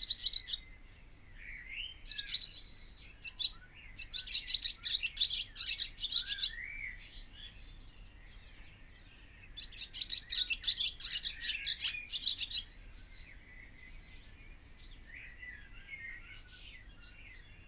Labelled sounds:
Barn Swallow (Hirundo rustica)
- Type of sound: song